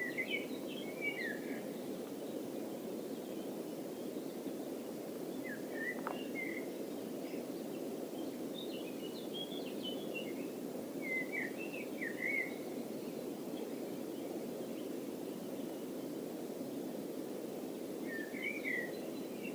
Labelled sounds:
Common Blackbird (Turdus merula)
- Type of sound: song